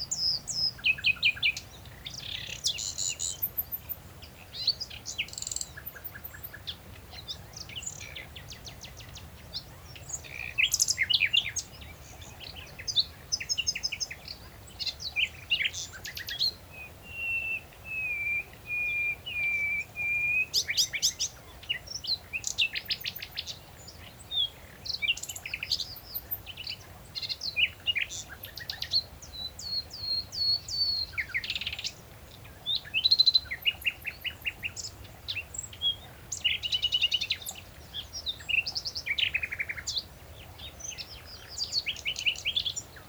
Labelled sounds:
Common Nightingale (Luscinia megarhynchos)
- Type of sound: song